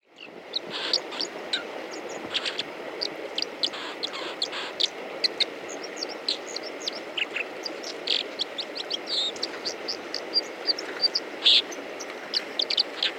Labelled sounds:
White-throated Dipper (Cinclus cinclus)
- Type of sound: song
- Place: Münster VS, Goms, Wallis, Switzerland
- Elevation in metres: 1300
- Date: 2018-02-04 11:04